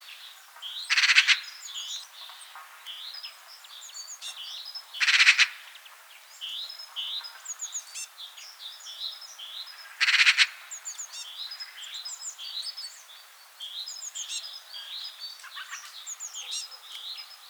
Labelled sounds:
Eurasian Magpie (Pica pica)
- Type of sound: call, song
- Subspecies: pica
- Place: Kuligow, Mazowieckie region, Poland
- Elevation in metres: 90
- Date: 2012-02-18 10:09
- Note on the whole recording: calls of a single bird, possibly with the function of song